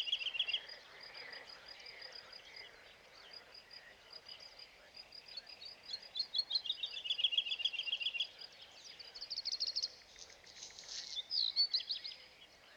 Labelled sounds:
Woodlark (Lullula arborea)
- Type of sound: song